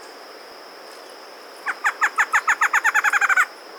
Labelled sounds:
Bar-crested Antshrike (Thamnophilus multistriatus)
- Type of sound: song
- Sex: male
- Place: Ukuku Rural Lodge, Juntas, Ibague, Tolima, Colombia @ (4.5585, -75.3275), Colombia
- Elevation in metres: 1900
- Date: 2020-02-17 16:00